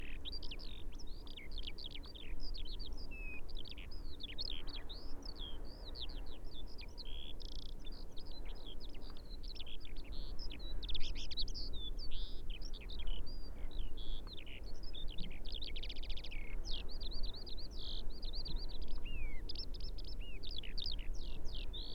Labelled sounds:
Eurasian Skylark (Alauda arvensis)
- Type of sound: song
- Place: Ryedale District (near West Lutton), North Yorkshire, England, United Kingdom
- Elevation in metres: 90
- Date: 2016-03-06 09:02
- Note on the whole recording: Skylark flight song ... not filtered ... parabolic ... background noise